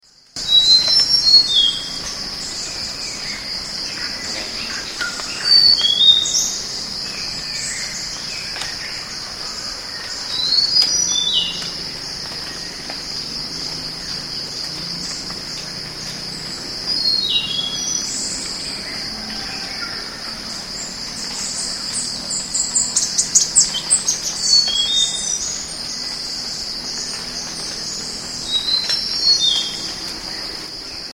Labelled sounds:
Palawan Blue Flycatcher (Cyornis lemprieri)
- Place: Near Sabang, Palawan, Philippines
- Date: 2009-04-26 06:00